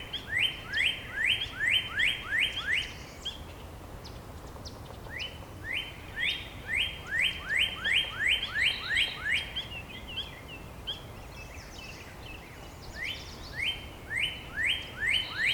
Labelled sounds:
Northern Cardinal (Cardinalis cardinalis)
- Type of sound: song